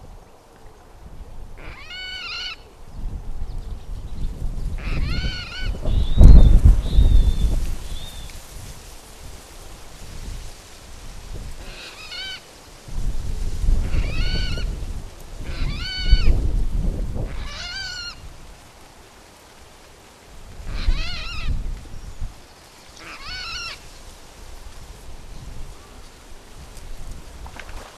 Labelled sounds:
Water Rail (Rallus aquaticus)
- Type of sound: call